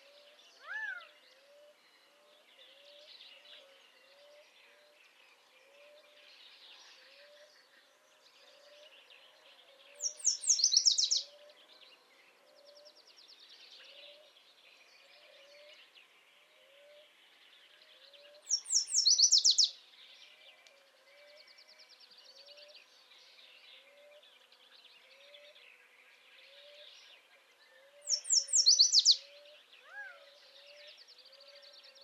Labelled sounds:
American Yellow Warbler (Setophaga aestiva)
- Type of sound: song